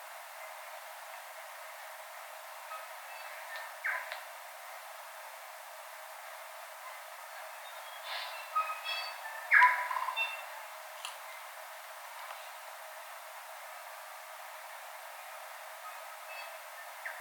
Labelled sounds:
New Zealand Bellbird (Anthornis melanura)
- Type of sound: song